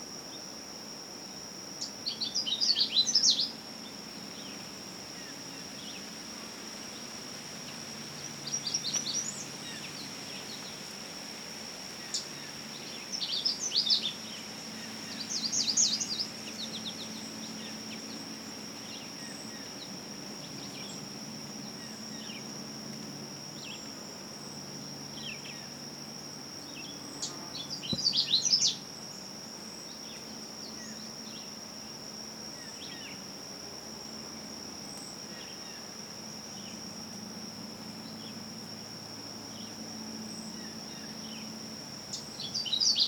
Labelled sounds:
Canada Warbler (Cardellina canadensis)